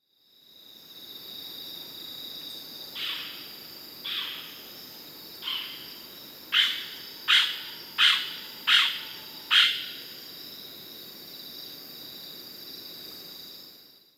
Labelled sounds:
Australian Owlet-nightjar (Aegotheles cristatus)
- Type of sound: call
- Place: Coorongooba campground, Wollemi NP, New South Wales, Australia
- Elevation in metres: 280
- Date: 2019-03-04 23:00